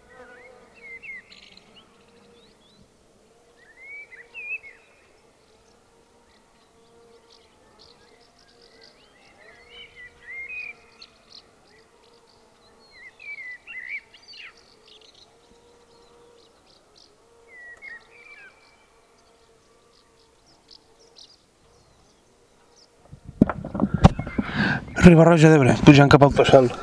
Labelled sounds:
Common Blackbird (Turdus merula)
- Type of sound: song